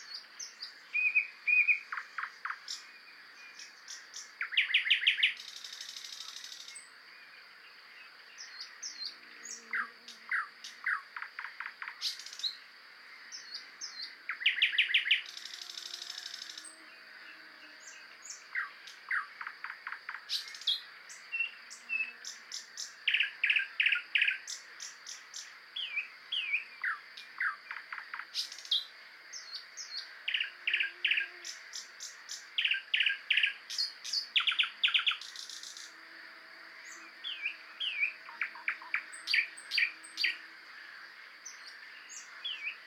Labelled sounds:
Thrush Nightingale (Luscinia luscinia)
- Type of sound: song